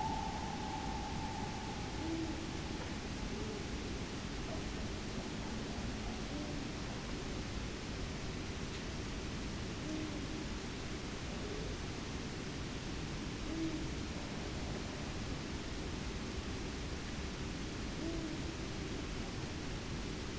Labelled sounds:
Tawny Owl (Strix aluco)
- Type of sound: song